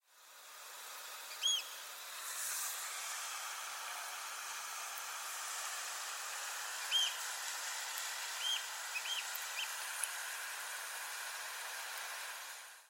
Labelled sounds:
Eurasian Oystercatcher (Haematopus ostralegus)
- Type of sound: call
- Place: Litoral de Moledo, Caminha, Viana do Castelo, Portugal
- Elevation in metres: 10
- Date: 2021-08-29 12:41